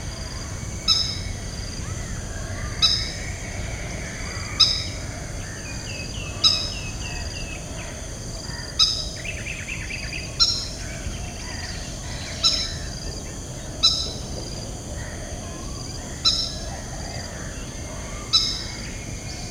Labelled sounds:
Slaty-breasted Rail (Lewinia striata)
- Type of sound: call
- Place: Bahtera Track, Singapore
- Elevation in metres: 10
- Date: 2021-08-09 08:10